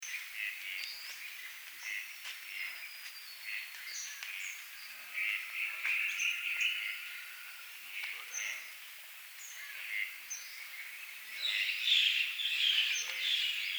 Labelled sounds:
Green-billed Toucan (Ramphastos dicolorus)
- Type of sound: song
- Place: Parque Municipal Montanhas de Teresópolis, Rio de Janeiro, Brazil
- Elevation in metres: 1400
- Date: 2019-05-04 08:17